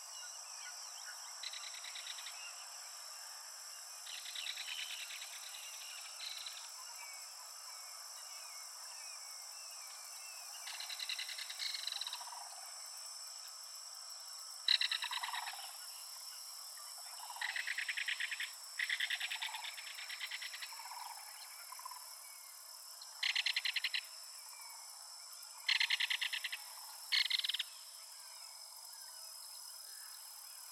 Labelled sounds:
Belted Kingfisher (Megaceryle alcyon)
- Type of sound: flight call